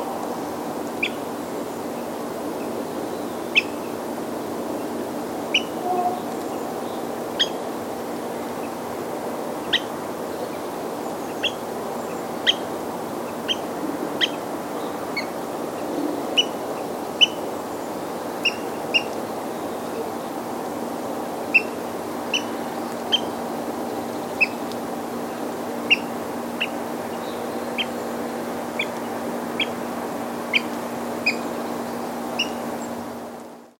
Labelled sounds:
Water Rail (Rallus aquaticus)
- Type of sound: call